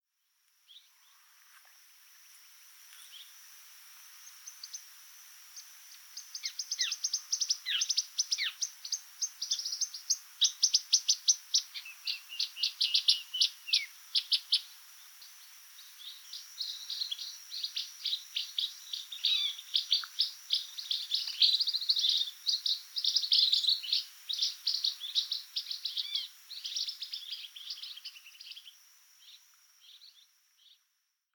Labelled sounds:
Western Rock Nuthatch (Sitta neumayer)
- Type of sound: call, subsong
- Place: Achaia, Western Greece, Peloponnisos Dytiki Ellada ke Ionio, Greece
- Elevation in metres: 30
- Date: 2017-08-02 07:59